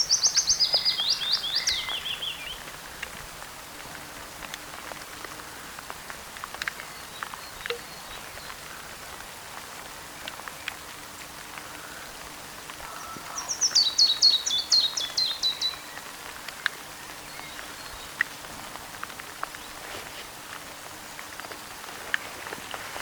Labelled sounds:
Willow Warbler (Phylloscopus trochilus)